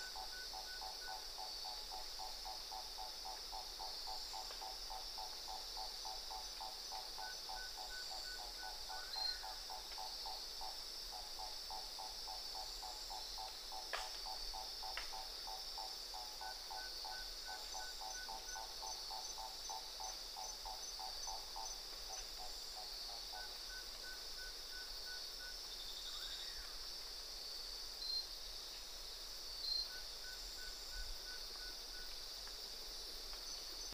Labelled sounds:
Pauraque (Nyctidromus albicollis)